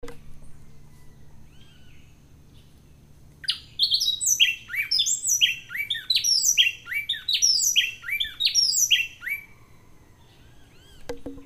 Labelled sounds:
Riverside Wren (Cantorchilus semibadius)
- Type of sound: song
- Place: Carara, San José, Costa Rica
- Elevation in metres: 300